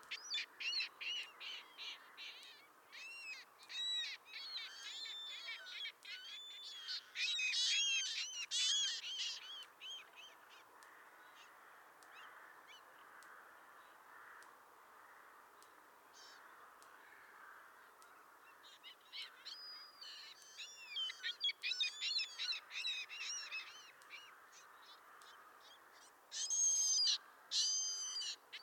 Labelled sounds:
Common Gull (Larus canus)
- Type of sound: call